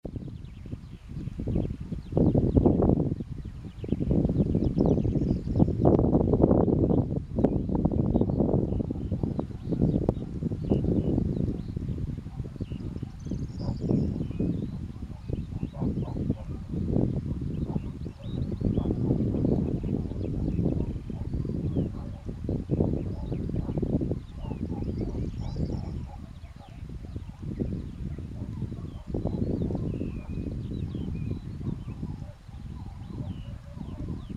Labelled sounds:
Corn Bunting (Emberiza calandra)
- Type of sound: song
- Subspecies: calandra
- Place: Toky, Pidvolochys'kyi district, Ternopil's'ka oblast, Ukraine
- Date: 2019-04-07 18:56